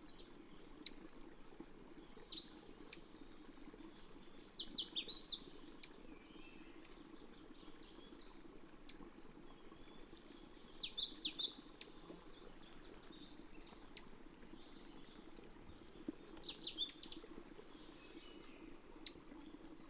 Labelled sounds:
Chinese Cupwing (Pnoepyga mutica)
- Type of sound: call